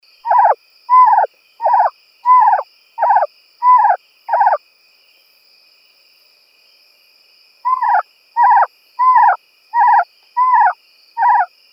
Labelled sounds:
African Barred Owlet (Glaucidium capense)
- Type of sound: song
- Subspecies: ngamiense
- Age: adult
- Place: Masarwa, Ngamiland East, North-West District, Botswana
- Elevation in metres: 950
- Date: 1968-02-05 20:30